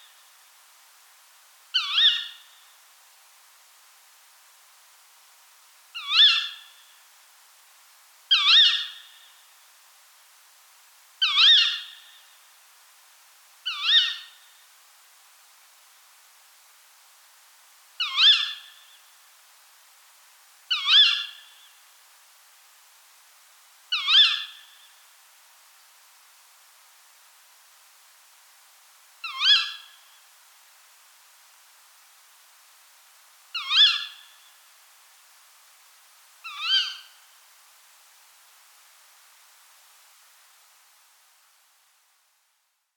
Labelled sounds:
Tawny Owl (Strix aluco)
- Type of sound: call